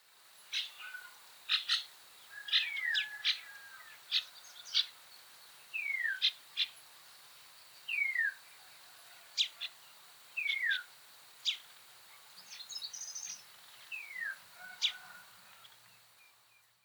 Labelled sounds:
Chestnut-tailed Starling (Sturnia malabarica)
- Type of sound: flight call
- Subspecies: nemoricola
- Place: Nong Khamsen wetland, Vientiane Prefecture, Laos
- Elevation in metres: 170
- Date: 2021-01-03 08:30
- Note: Single bird flying over